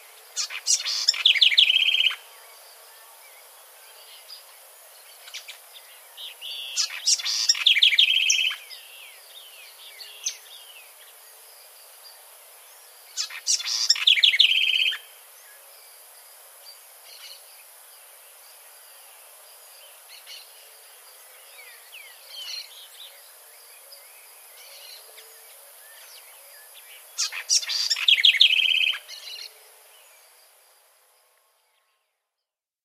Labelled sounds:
House Wren (Troglodytes aedon)
- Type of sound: song